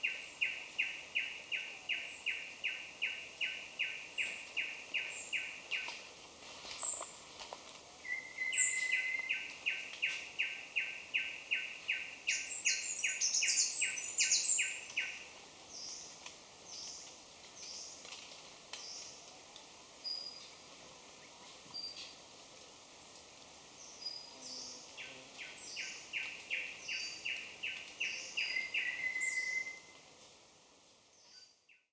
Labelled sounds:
Sakhalin Leaf Warbler (Phylloscopus borealoides)
- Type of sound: call